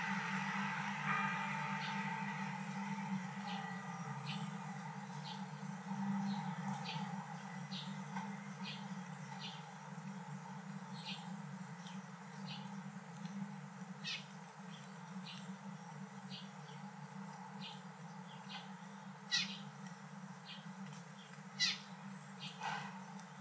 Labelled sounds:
Eurasian Tree Sparrow (Passer montanus)